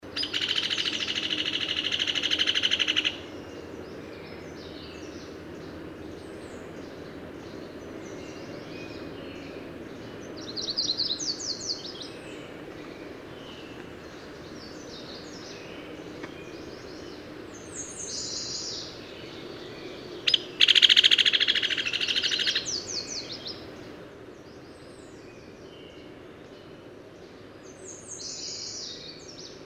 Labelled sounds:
Hairy Woodpecker (Leuconotopicus villosus)
- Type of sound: call
- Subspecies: septentrionalis
- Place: Beatton Provincial Park, British Columbia, Canada
- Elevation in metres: 700
- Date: 2014-06-18 06:32
- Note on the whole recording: 3rd recording of this individual